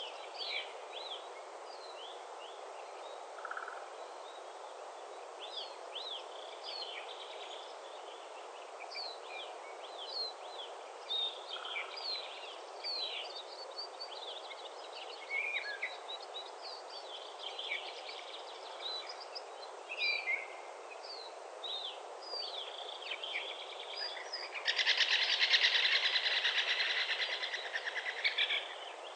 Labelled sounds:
Great Spotted Woodpecker (Dendrocopos major)